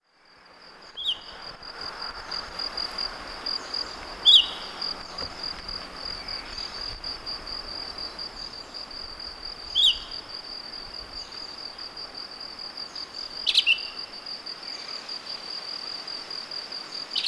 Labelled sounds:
Striated Bulbul (Alcurus striatus)
- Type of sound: call, song
- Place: KM38 Roadside, Doi Inthanon National Park, Thailand
- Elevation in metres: 1700
- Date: 2014-07-07 17:45
- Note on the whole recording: Bird calling from high vantage point atop a dead tree. Two individuals join and appear to challenge for this desirable perch. End of recording captures a loud squawk as two birds, claws enlaced, twirl downwards in apparent combat. Continuation of XC186651